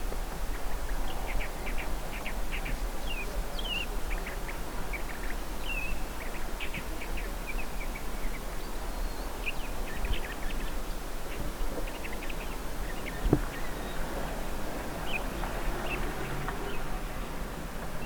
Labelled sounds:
Patagonian Mockingbird (Mimus patagonicus)
- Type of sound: song
- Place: Cerro 7 Colores, Uspallata, Mendoza, Argentina
- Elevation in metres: 2300
- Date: 2024-03-28 12:25